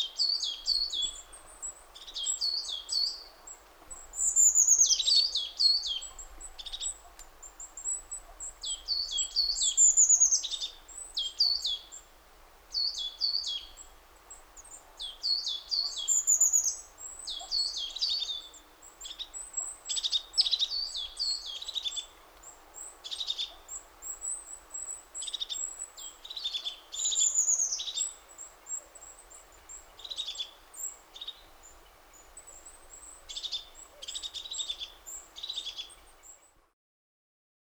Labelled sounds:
Coal Tit (Periparus ater)
- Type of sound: song